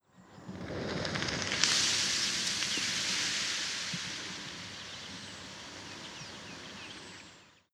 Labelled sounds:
Ruff (Calidris pugnax)
- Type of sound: wing flutter
- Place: Brånsjön, Vännäs, Västerbotten County, Sweden
- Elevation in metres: 70
- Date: 2021-05-16 19:00
- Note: Flock of >150 birds taking off from field